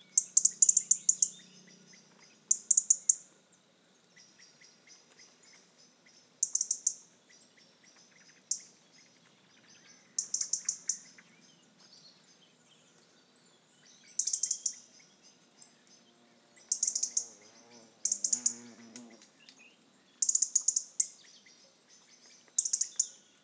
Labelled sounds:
European Robin (Erithacus rubecula)
- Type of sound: call